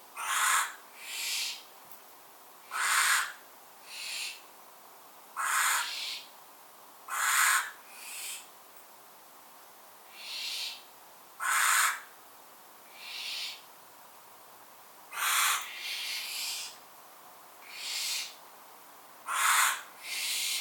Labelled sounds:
Western Barn Owl (Tyto alba)